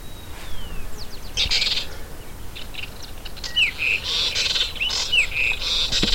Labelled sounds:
Apolinar's Wren (Cistothorus apolinari)
- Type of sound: song
- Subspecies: apolinari
- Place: Vereda Suse, Aquitania, Lago de Tota (5.495, -72.948) - Aquitania, Boyacá, Colombia
- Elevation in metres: 3015
- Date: 2020-03-15 08:30